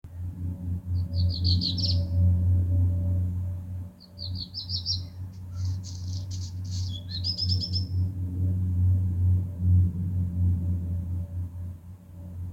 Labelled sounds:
Black Redstart (Phoenicurus ochruros)
- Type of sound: song
- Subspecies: gibraltariensis
- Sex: male
- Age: adult
- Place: Triesen, Triesen, Liechtenstein
- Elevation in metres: 460
- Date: 2023-04-07 11:30
- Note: Male singing from the roof of a house